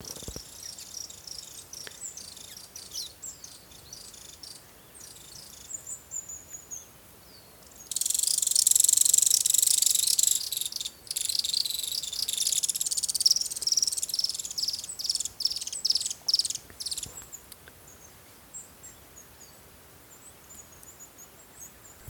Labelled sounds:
Thorn-tailed Rayadito (Aphrastura spinicauda)
- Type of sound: song
- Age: adult
- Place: Los Lagos, Neuquén, Argentina
- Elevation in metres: 800
- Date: 2020-03-07 08:00